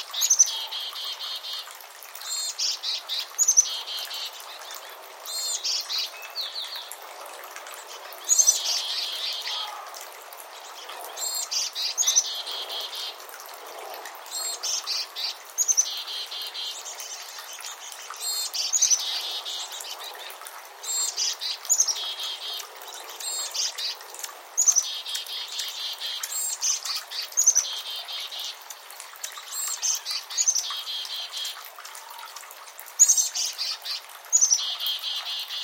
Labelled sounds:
Black-capped Chickadee (Poecile atricapillus)